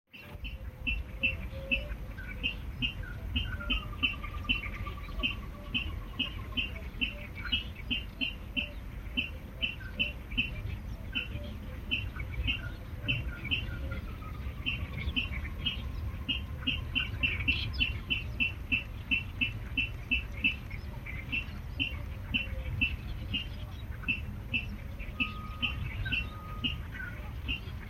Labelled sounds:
Water Rail (Rallus aquaticus)
- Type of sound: song
- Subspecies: korejewi
- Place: Narkara wetland, Budgam, Kashmir, India
- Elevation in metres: 1595
- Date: 2021-05-30 06:43